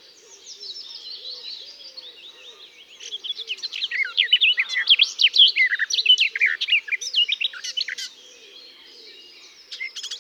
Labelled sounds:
Garden Warbler (Sylvia borin)
- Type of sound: Song